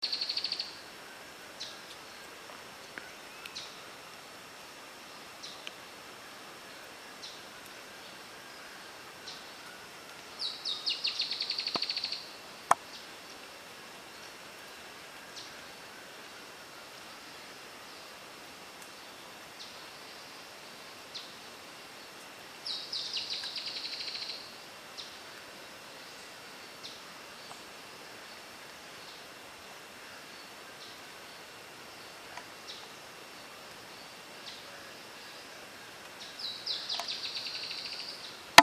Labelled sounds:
Dusky-tailed Antbird (Drymophila malura)
- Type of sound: song
- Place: Borebi, São Paulo, Brazil
- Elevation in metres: 700
- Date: 2013-05-11 08:00